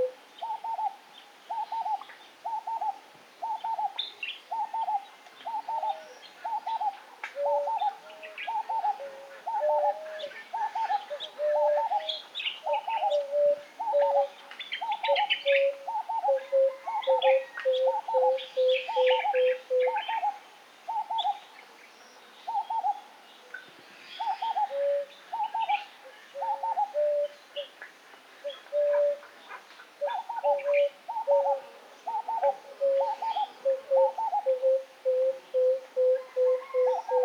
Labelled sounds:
Blue-spotted Wood Dove (Turtur afer)
- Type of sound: song